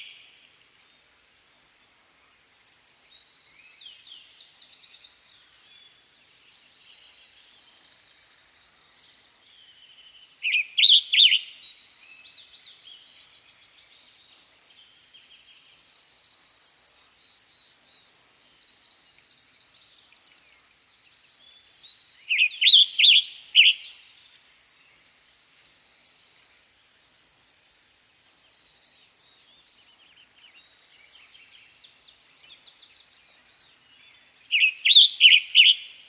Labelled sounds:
Western Tanager (Piranga ludoviciana)
- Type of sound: song